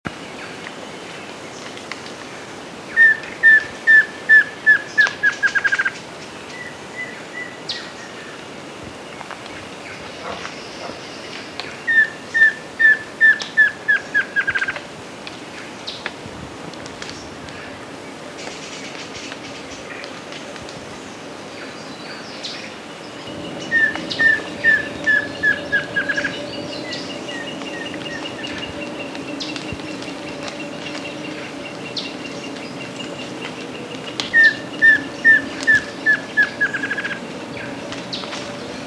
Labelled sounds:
Plain Antvireo (Dysithamnus mentalis)
- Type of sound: song
- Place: Parque Estadual Mata dos Godoy, Londrina, Parana, Brazil
- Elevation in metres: 520
- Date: 2008-07-14 08:00